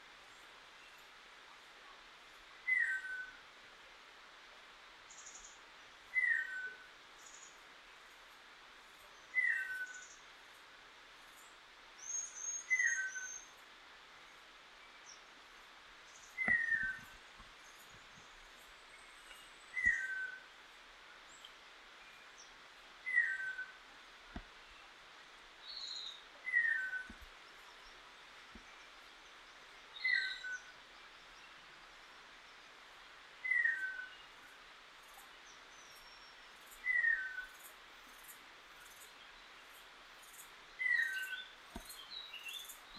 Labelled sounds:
Rufous-faced Antpitta (Grallaria erythrotis)
- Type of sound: call
- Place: Siberia, Santa Cruz, Bolivia
- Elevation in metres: 2600
- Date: 2021-03-14 06:32
- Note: In this area Rufous-faced Antpitta is most common but Rufous Antpitta occurs. Who is able to tell which species this is? In spring it is not easy to see an Antpitta but after breeding season they do not respond on playback so it is extremely difficult to see these birds. I am not sure whether the high frequency sound is made by Buff-banded Flycatcher